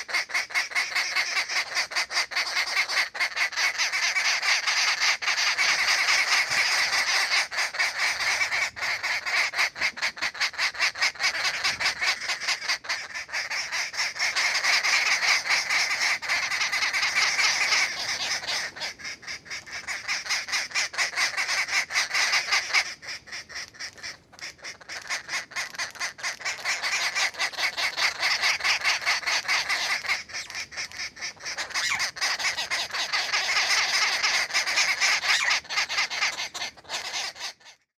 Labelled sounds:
Arrow-marked Babbler (Turdoides jardineii)
- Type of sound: call